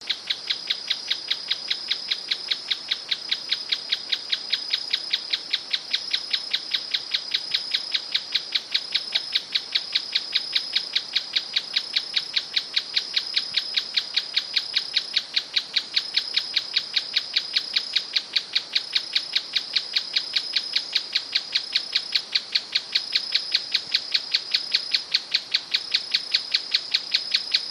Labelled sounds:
Mouse-colored Tapaculo (Scytalopus speluncae)
- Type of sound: song
- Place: Salvador do Sul, Rio Grande do Sul, Brazil
- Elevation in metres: 500
- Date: 2013-02-28 07:00